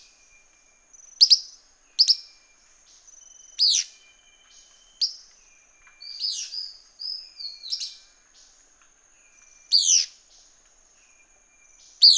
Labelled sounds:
Esmeraldas Antbird (Sipia nigricauda)